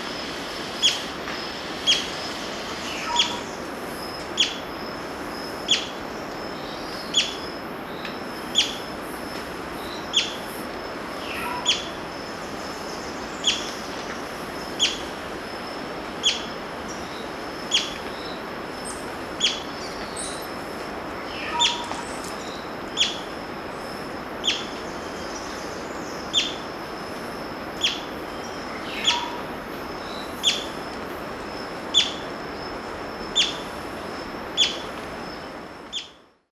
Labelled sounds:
Violet-fronted Brilliant (Heliodoxa leadbeateri)
- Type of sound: song